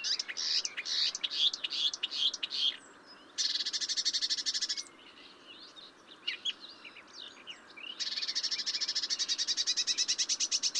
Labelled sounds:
Marsh Warbler (Acrocephalus palustris)
- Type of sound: song